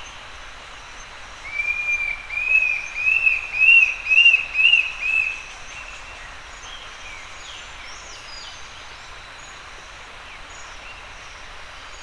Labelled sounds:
Tufted Antshrike (Mackenziaena severa)